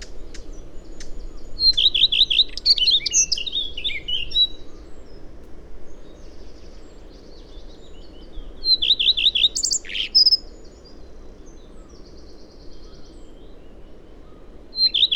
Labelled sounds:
Common Redstart (Phoenicurus phoenicurus)
- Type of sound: song